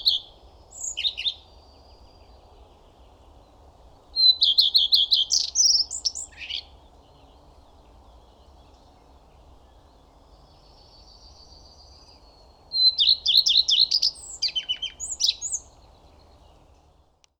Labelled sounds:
Common Redstart (Phoenicurus phoenicurus)
- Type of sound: song